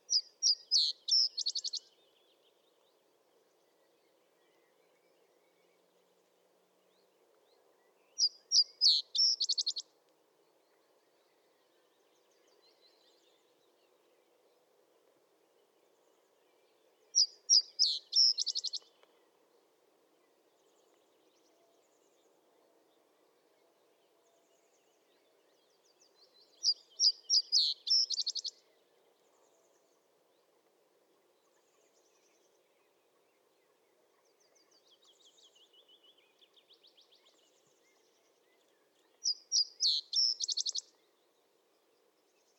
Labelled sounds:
Common Reed Bunting (Emberiza schoeniclus)
- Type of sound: song